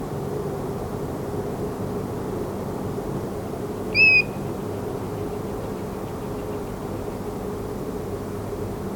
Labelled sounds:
European Golden Plover (Pluvialis apricaria)
- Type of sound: nocturnal flight call
- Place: Great Britain (near Shirley), West Midlands, England, United Kingdom
- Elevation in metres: 130
- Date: 2021-04-12 02:00
- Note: Recorded over a suburban garden in the early hours of the morning. No modifications to the recording which also features wingbeats